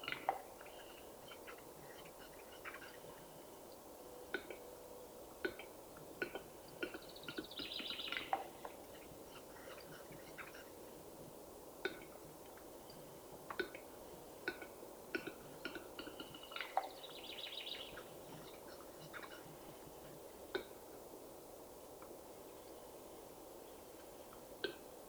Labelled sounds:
Western Capercaillie (Tetrao urogallus)